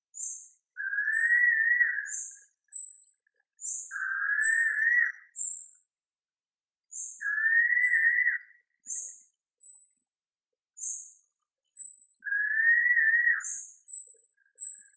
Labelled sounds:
Rufous-tailed Flatbill (Ramphotrigon ruficauda)
- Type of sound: song
- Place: Near Faz Araçatuba, Lambari D'Oeste, Mato Grosso, Brazil
- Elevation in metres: 220
- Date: 2013-06-24 07:00